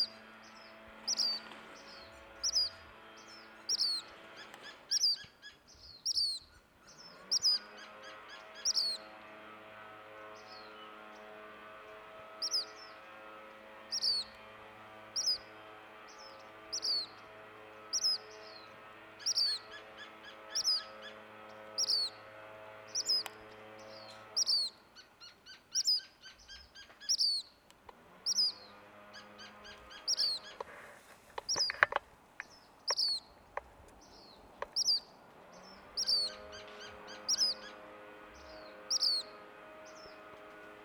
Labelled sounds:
Black Phoebe (Sayornis nigricans)
- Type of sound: song